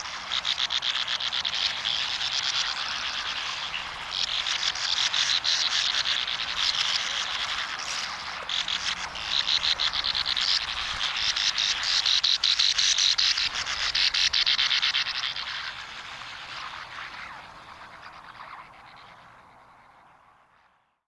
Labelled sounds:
Sand Martin (Riparia riparia)